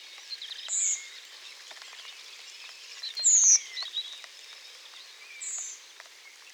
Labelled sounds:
Redwing (Turdus iliacus)
- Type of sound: flight call
- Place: Moisson, Yvelines, Île-de-France, France
- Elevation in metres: 30
- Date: 2020-03-14 07:30